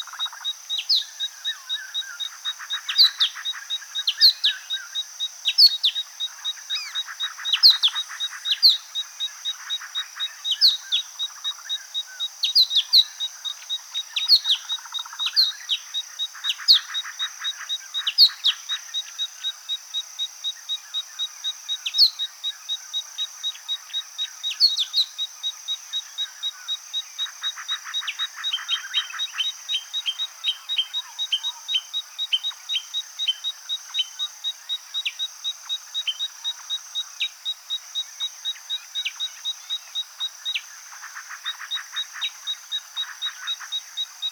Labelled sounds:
Scarlet-chested Sunbird (Chalcomitra senegalensis)
- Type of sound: song